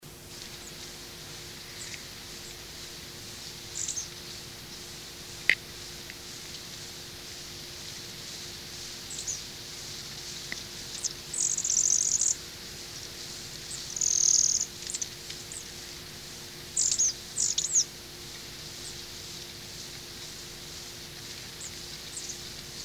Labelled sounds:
Unstreaked Tit-Tyrant (Uromyias agraphia)
- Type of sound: call
- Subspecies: squamiger
- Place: Huánuco: Carpish Tunnel, Peru
- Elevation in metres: 2760
- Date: 1983-08-04